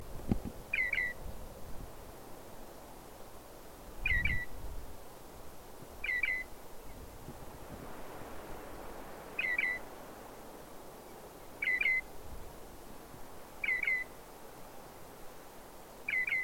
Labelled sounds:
Loggerhead Shrike (Lanius ludovicianus)
- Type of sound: call
- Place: Box Canyon, nr. Magdalena mountains, Socorro county, NM, United States
- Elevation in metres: 1600
- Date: 2017-04-25 07:58
- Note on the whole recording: Double note call made by same bird that also was making single note calls in same location. Widely scattered juniper grassland. Cold windy and gray with intermittent light rain